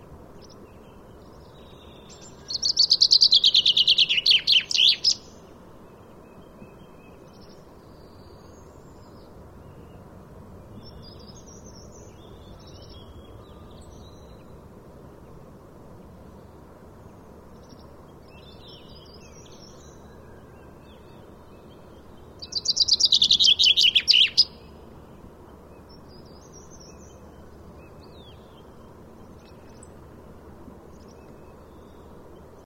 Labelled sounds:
Common Chaffinch (Fringilla coelebs)
- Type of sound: song